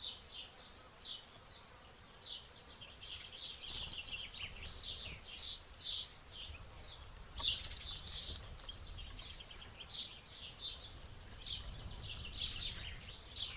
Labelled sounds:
House Sparrow (Passer domesticus)